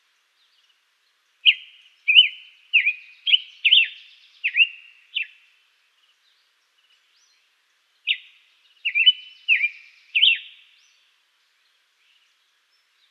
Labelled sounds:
Hepatic Tanager (Piranga hepatica)